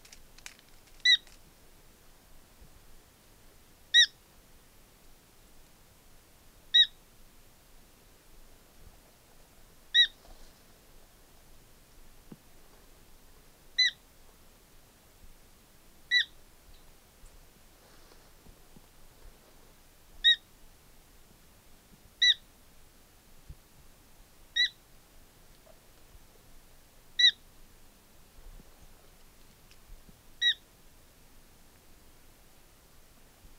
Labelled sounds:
Mouse-colored Tapaculo (Scytalopus speluncae)
- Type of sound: call